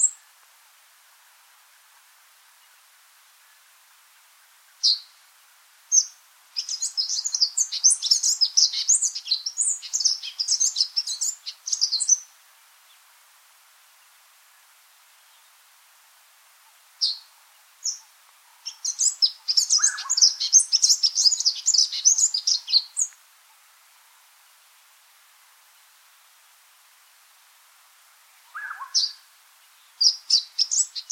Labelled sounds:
Greater Double-collared Sunbird (Cinnyris afer)
- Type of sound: song